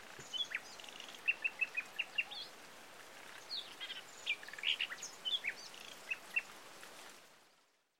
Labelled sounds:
Common Nightingale (Luscinia megarhynchos)
- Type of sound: song
- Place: Sépikaha, Vallée du Bandama, Ivory Coast
- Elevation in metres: 340
- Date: 2019-12-19 14:00
- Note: Short (sub)song on winter quarters (wooded savannah)